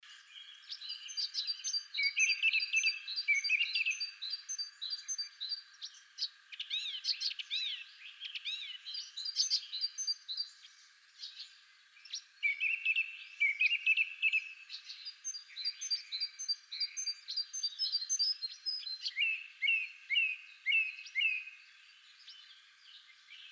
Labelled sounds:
Song Thrush (Turdus philomelos)
- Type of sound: song
- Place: Augsburg, Siebentischwald, near Preßmarsches Gut, Germany
- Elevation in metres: 500
- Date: 2012-03-20